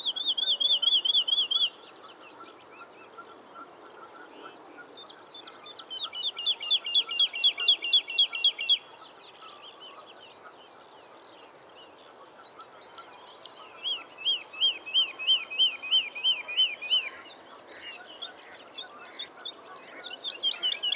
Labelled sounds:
Woodlark (Lullula arborea)
- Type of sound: song